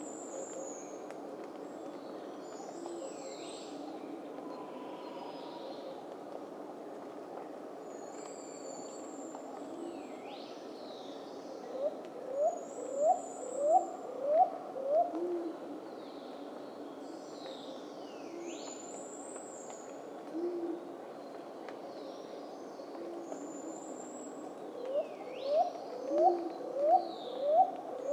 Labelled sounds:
Little Cuckoo-Dove (Macropygia ruficeps)
- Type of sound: song